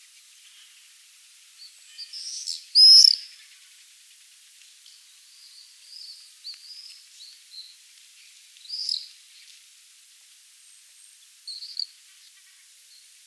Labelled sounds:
Common Swift (Apus apus)
- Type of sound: flight call
- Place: Hyères, Var, Provence-Alpes-Côte d'Azur, France
- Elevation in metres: 60
- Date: 2017-06-21 07:00